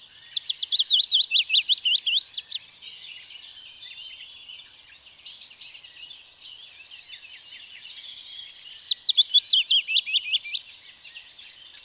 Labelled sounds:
Willow Warbler (Phylloscopus trochilus)
- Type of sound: song